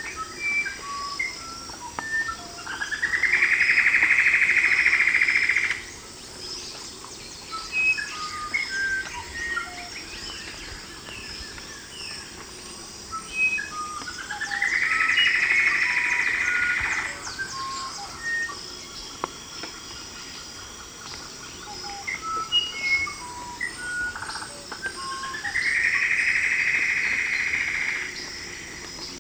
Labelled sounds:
Musician Wren (Cyphorhinus arada)
- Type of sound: song